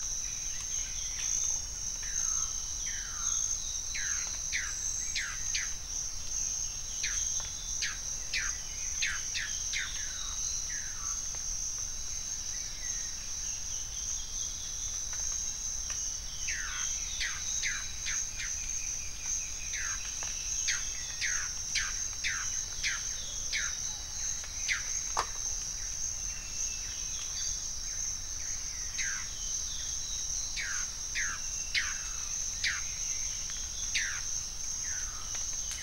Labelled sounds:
Coraya Wren (Pheugopedius coraya)
- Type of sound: call
- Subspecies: herberti
- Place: Carajás, Aguas Claras area, Pará, Brazil
- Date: 2005-01-11 06:30
- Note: ID certainty 100%. (Archiv. tape 351 side B track 30 seq. A)